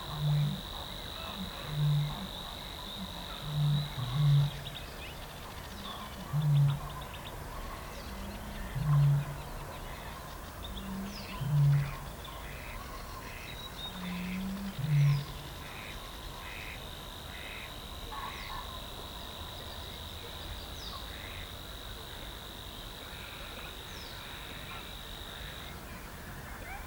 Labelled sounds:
Savi's Warbler (Locustella luscinioides)
- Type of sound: song